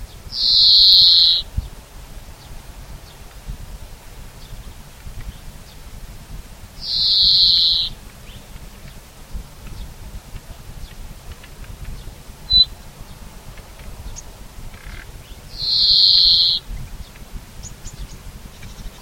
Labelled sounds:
European Greenfinch (Chloris chloris)
- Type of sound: call